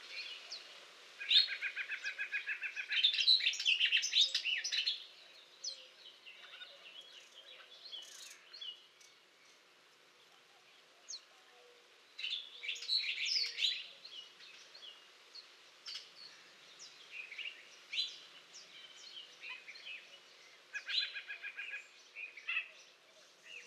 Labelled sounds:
Hooded Oriole (Icterus cucullatus)
- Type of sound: song